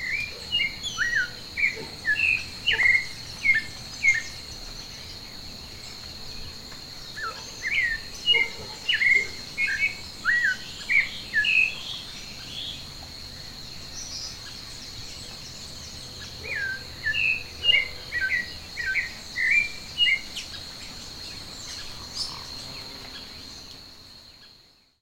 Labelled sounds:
Clay-colored Thrush (Turdus grayi)
- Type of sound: song